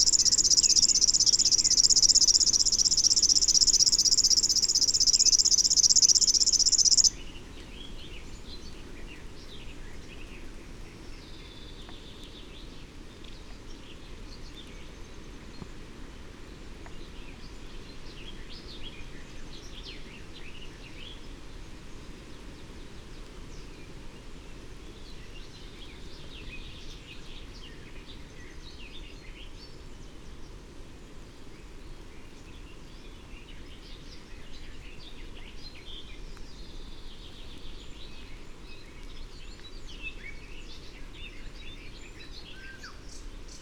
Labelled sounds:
River Warbler (Locustella fluviatilis)
- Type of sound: song